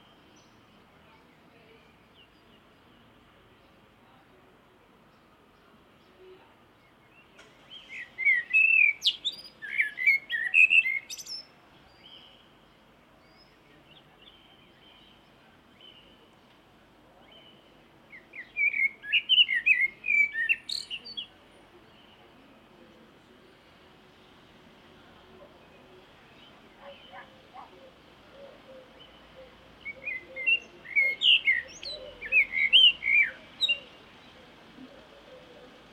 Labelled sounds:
Common Blackbird (Turdus merula)
- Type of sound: song